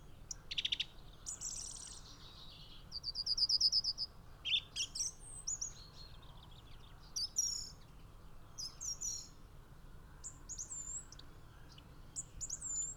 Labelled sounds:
Song Thrush (Turdus philomelos)
- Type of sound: song